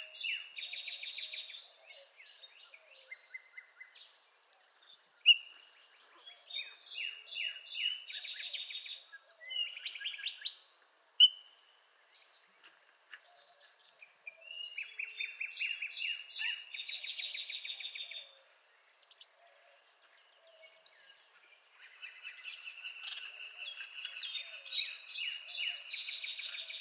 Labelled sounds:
Streak-backed Oriole (Icterus pustulatus)
- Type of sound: call